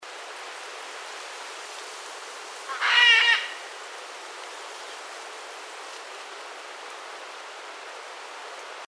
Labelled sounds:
Blue-throated Macaw (Ara glaucogularis)
- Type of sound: call
- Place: Bolivia-, Bolivia
- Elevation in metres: 140
- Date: 2009-09-10 18:00
- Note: Natural call from one of a pair in an Attalea palm island. Heavy wind